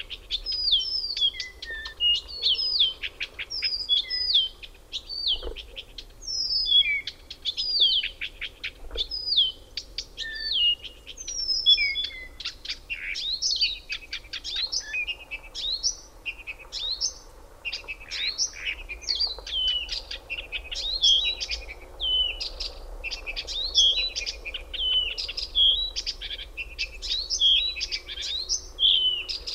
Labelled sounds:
Blyth's Reed Warbler (Acrocephalus dumetorum)